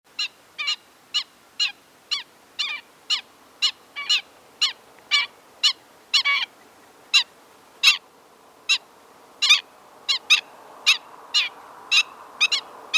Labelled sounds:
Black-winged Stilt (Himantopus himantopus)
- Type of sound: alarm call
- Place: Stagno Mare Pauli, Sardegna, Italy
- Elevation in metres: 0
- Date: 2018-08-01